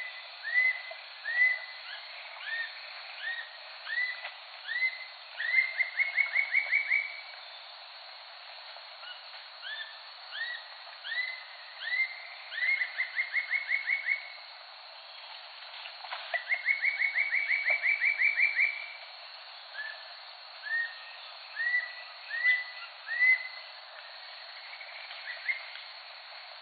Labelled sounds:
White-eyed Attila (Attila bolivianus)
- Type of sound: song